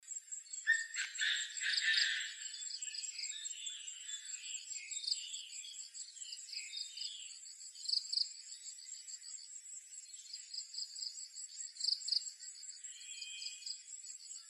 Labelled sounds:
Chinese Francolin (Francolinus pintadeanus)
- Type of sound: song
- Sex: male
- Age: adult
- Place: Shan Wei Shi, Guangdong Province, China
- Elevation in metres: 20
- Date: 2009-09-27 08:00